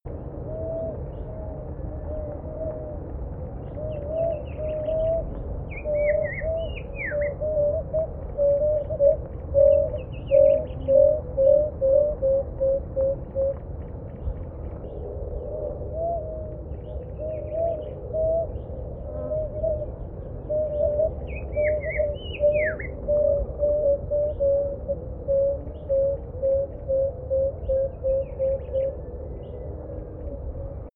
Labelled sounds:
Black-billed Wood Dove (Turtur abyssinicus)
- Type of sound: song
- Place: Kombo South, West Coast Region, Gambia
- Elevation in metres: 10
- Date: 2018-10-19 08:37